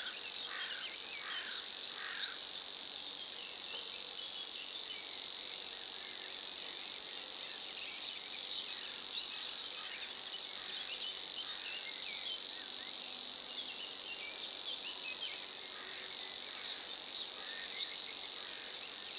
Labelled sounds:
Savi's Warbler (Locustella luscinioides)